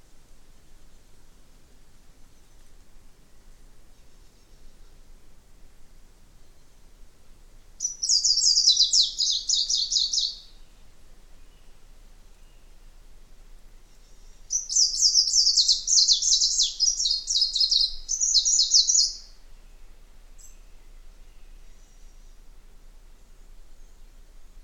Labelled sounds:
Greenish Warbler (Phylloscopus trochiloides)
- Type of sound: song